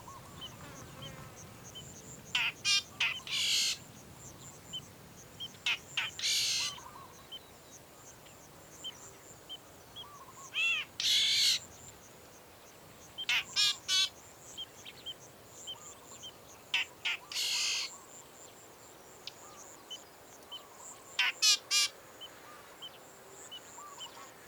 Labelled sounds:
Black Drongo (Dicrurus macrocercus)
- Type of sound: song
- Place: Kumphawapi Lake SW fields, Thailand
- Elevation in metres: 170
- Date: 2017-02-12 13:19